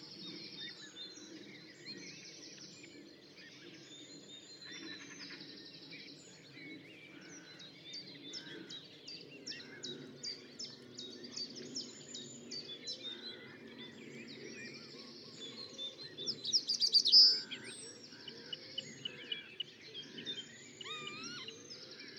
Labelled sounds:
Common Reed Bunting (Emberiza schoeniclus)
- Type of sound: song